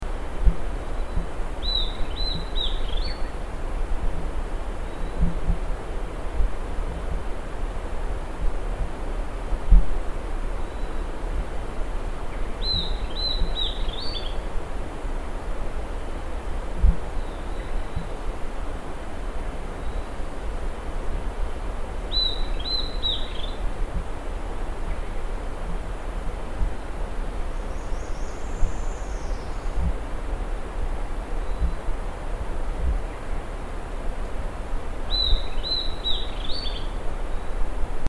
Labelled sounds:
Southern Antpipit (Corythopis delalandi)
- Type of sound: song
- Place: Itararé, São Paulo, Brazil
- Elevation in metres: 750
- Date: 2011-08-31 06:30
- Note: FNJV 29555 - Casa da Floresta